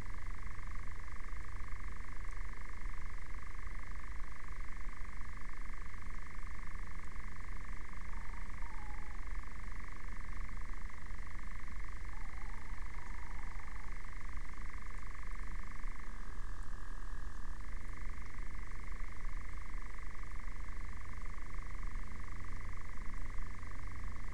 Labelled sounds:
European Nightjar (Caprimulgus europaeus)
- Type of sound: song